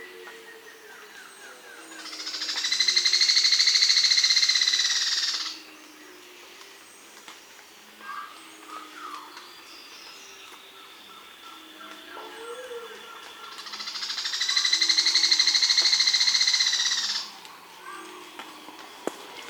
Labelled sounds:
Buff-browed Foliage-gleaner (Syndactyla rufosuperciliata)
- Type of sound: song